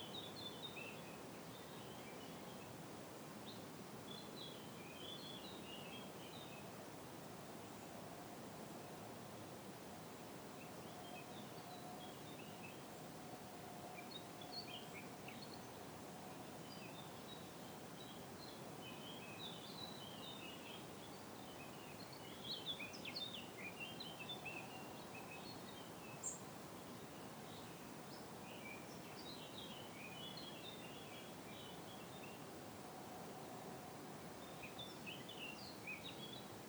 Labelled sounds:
Spotted Flycatcher (Muscicapa striata)
- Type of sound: alarm call, begging call, call, song
- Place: Bobingen / Schwettinger -in Bayern, Germany
- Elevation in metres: 516
- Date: 2019-06-03 11:30